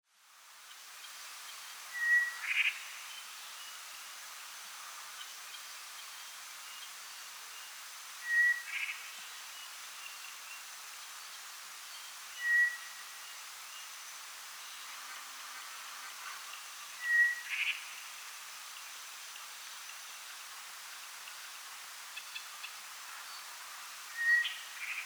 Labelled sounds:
Rwenzori Batis (Batis diops)
- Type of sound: call, duet, song
- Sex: female, male
- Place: Mgahinga National Park, Kisoro, Uganda
- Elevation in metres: 2400
- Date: 2015-02-24 10:27